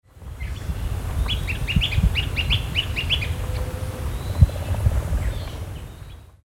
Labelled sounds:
Sooty-headed Tyrannulet (Phyllomyias griseiceps)
- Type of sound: call, calls
- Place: Manabí: Río Ayampe, Ecuador
- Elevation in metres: 50
- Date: 2001-05-18 11:15